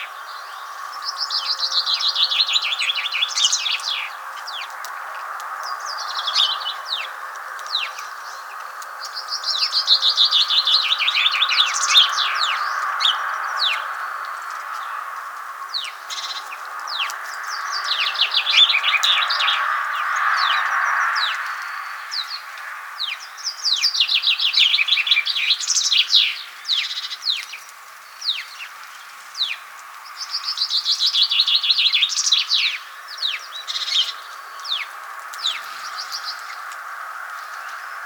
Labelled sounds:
Common Chaffinch (Fringilla coelebs)
- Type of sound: song